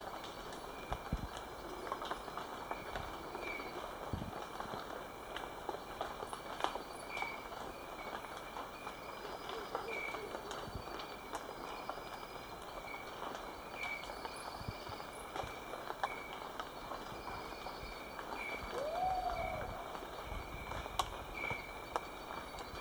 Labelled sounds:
Black-banded Owl (Strix huhula)
- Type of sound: call
- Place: Reserva Ecológica de Guapi Açu (REGUA), RJ, Brazil
- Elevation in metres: 30
- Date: 2013-08-25 05:10